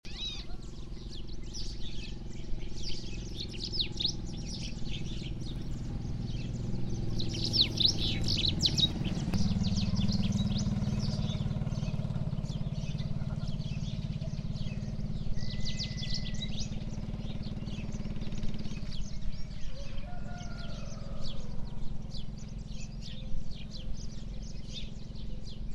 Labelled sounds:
House Bunting (Emberiza sahari)
- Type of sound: song
- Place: Oued Massa, Morocco
- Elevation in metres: 20
- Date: 2017-03-15 10:00
- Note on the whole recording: Same bird as in XC360523 and XC360524